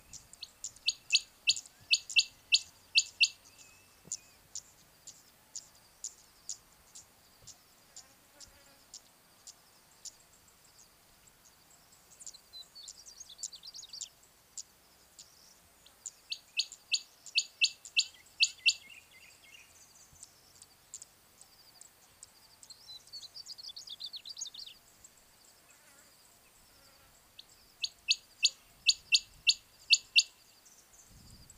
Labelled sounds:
Harlequin Quail (Coturnix delegorguei)
- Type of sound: song
- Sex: male
- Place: Belobaka (near Amparihimahitsy), Mahajanga II, Boeny, Madagascar
- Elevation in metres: 10
- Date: 2024-02-19 06:30